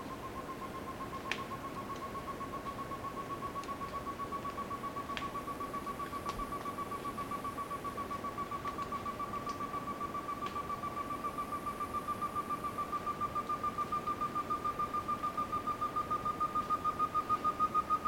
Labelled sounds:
Schwartz's Antthrush (Chamaeza turdina)
- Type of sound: song